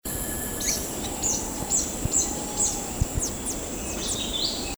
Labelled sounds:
Yellow-margined Flatbill (Tolmomyias flavotectus)
- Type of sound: song
- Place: 20km NNE Pedro Vicente Maldonado, Imbabura, Ecuador
- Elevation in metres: 500
- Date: 1997-07-14 09:45
- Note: Natural song from bird in mixed flock